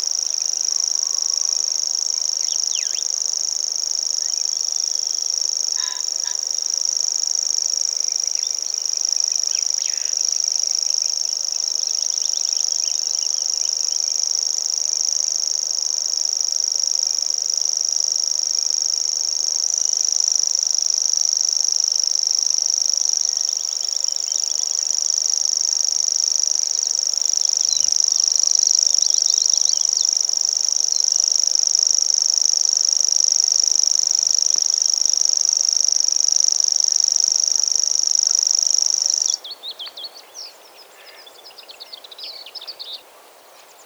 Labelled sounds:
Common Grasshopper Warbler (Locustella naevia)
- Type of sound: song